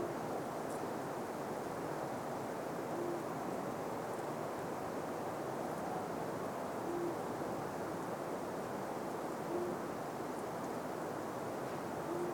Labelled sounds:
Long-eared Owl (Asio otus)
- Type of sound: song